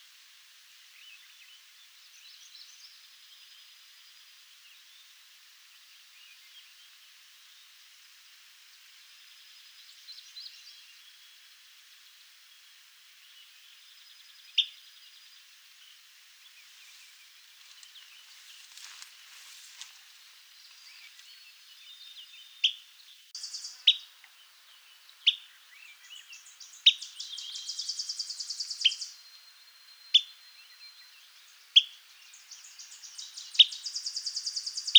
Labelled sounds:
Alder Flycatcher (Empidonax alnorum)